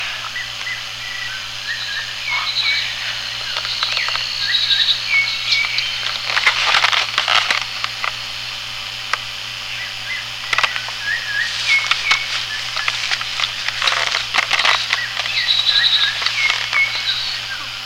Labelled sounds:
Clay-colored Thrush (Turdus grayi)
- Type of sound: song
- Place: Tamaulipas, Rancho del Cielo, Mexico
- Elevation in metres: 1280
- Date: 1983-06-06